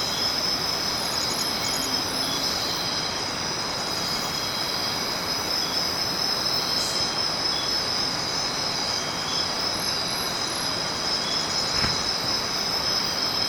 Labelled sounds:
Nocturnal Curassow (Nothocrax urumutum)
- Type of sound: song